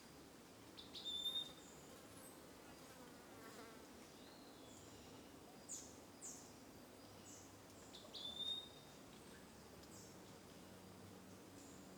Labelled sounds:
Western Wood Pewee (Contopus sordidulus)
- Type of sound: song
- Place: Portobelo, Provincia de Colón, Panama
- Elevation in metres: 90
- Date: 2017-09-23 09:00
- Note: Anyone recognise?